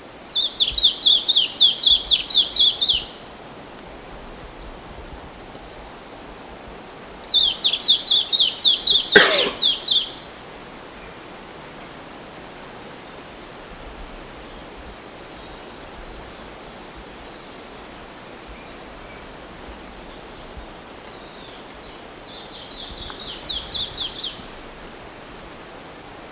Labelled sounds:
Southern Yellow White-eye (Zosterops anderssoni)
- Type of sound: song